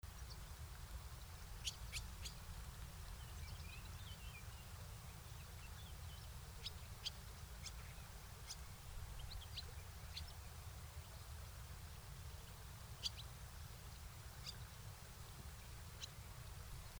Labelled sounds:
Barn Swallow (Hirundo rustica)
- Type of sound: call
- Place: Alto Guadalquivir (near Villafranca de Córdoba), Córdoba, Andalucía, Spain
- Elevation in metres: 170
- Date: 2018-03-22